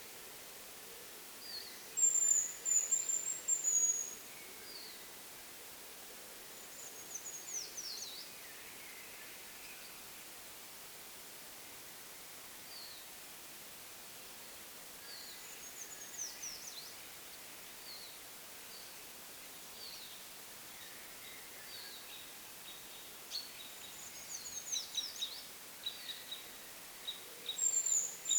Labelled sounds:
Hazel Grouse (Tetrastes bonasia)
- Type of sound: song